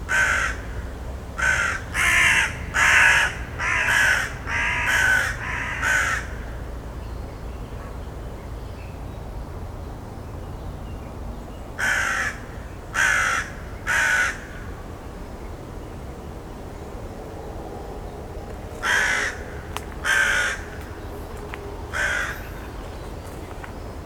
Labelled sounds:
Hooded Crow (Corvus cornix)
- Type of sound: alarm call